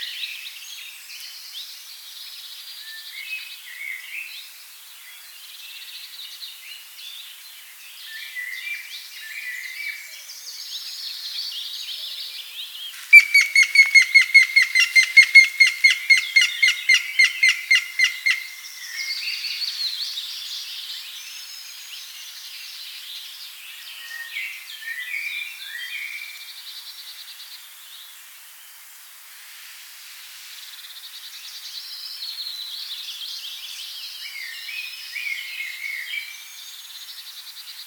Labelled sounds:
Grey-headed Woodpecker (Picus canus)
- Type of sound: song